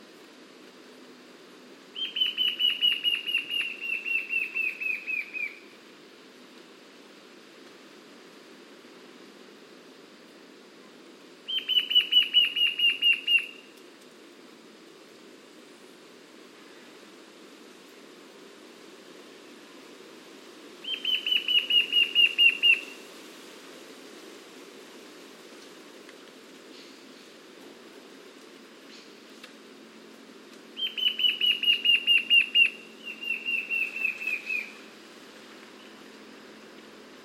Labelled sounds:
Fringe-backed Fire-eye (Pyriglena atra)
- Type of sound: song
- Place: Crasto Forest, Sergipe, Brazil
- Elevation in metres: 30
- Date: 2017-03-14 15:00